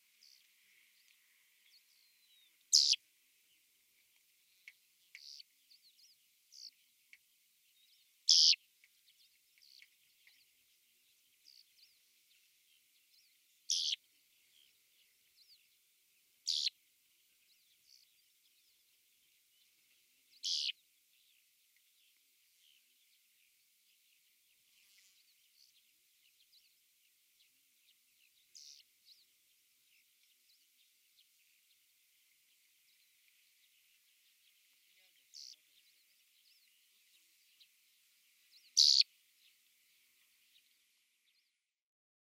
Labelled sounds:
Hume's Short-toed Lark (Calandrella acutirostris)
- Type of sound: call